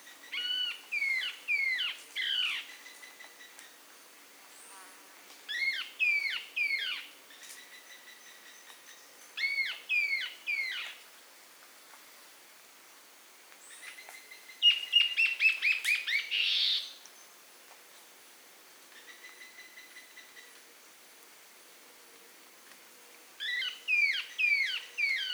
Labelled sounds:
Peruvian Warbling Antbird (Hypocnemis peruviana)